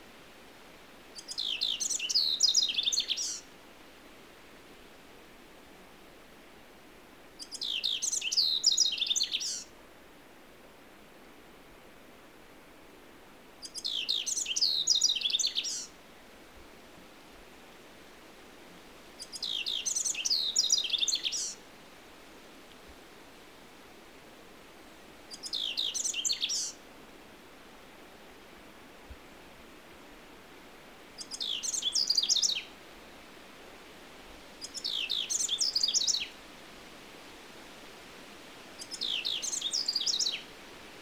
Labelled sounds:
House Wren (Troglodytes aedon)
- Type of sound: song